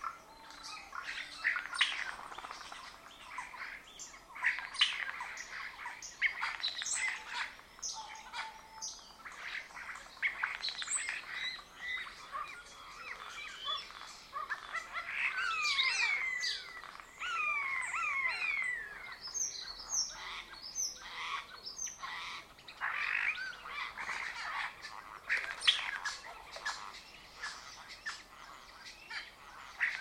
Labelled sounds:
Common Starling (Sturnus vulgaris)
- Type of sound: song